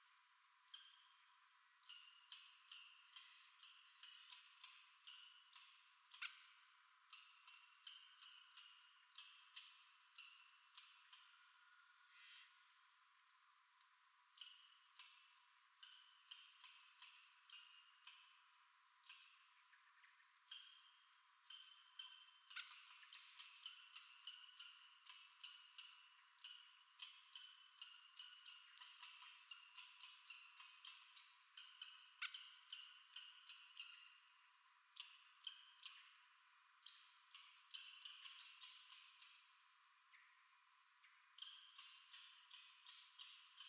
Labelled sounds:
Cooper's Hawk (Accipiter cooperii)